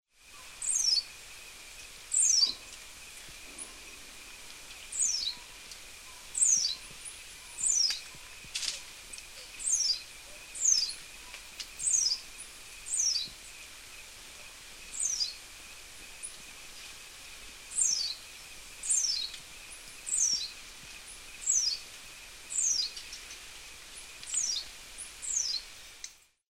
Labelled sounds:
Mountain Wren (Troglodytes solstitialis)
- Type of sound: call
- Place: Guaramacal NP, Trujillo, Venezuela
- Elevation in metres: 1500
- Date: 1997-12-28 17:00